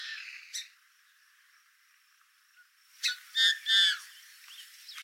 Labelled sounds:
Yellow-headed Blackbird (Xanthocephalus xanthocephalus)
- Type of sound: song
- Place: Lac du Bois, near Kamloops - British Columbia, Canada
- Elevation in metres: 900
- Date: 2017-06-06 18:30